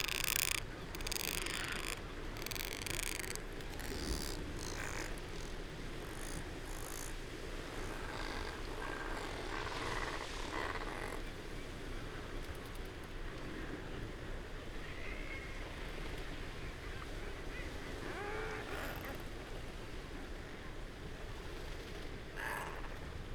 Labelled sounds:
Razorbill (Alca torda)
- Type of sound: call